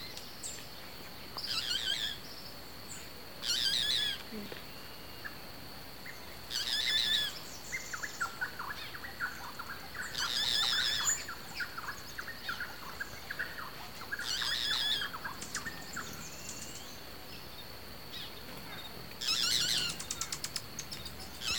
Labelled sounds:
Boat-billed Flycatcher (Megarynchus pitangua)
- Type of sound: song
- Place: Los Santos, Santander, Colombia
- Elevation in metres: 1600
- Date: 2018-02-24 07:10